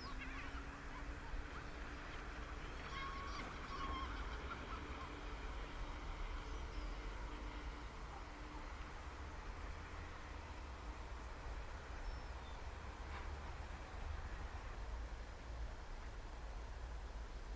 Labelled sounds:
Caspian Gull (Larus cachinnans)